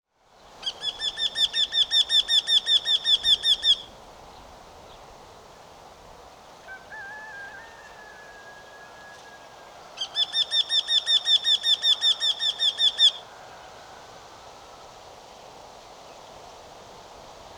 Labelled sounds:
Eurasian Wryneck (Jynx torquilla)
- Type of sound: song
- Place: Kolochava, Mizhhirs'kyi district, Zakarpattia Oblast, Ukraine
- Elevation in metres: 600
- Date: 2023-05-10 10:45
- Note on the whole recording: High-pass filtered. sd702 + pro mini parabolic